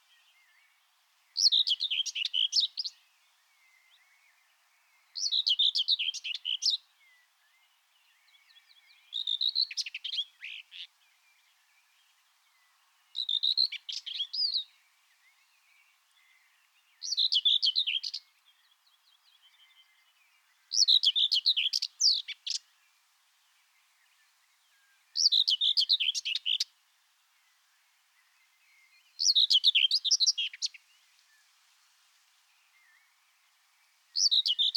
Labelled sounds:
Common Whitethroat (Curruca communis)
- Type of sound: song